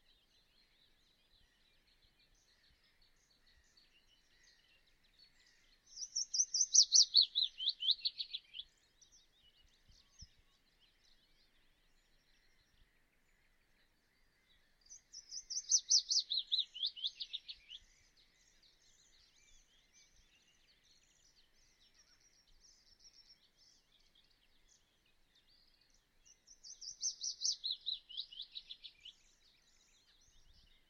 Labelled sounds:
Willow Warbler (Phylloscopus trochilus)
- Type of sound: song